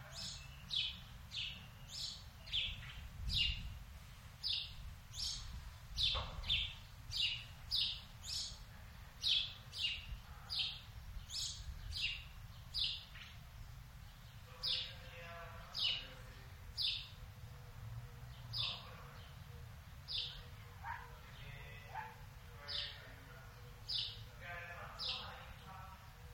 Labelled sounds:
House Sparrow (Passer domesticus)